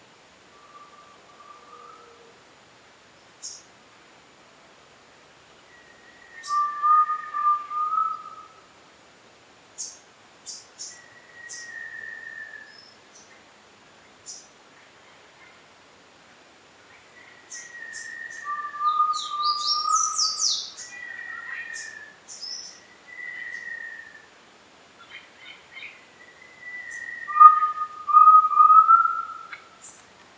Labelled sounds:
Undulated Tinamou (Crypturellus undulatus)
- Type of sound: song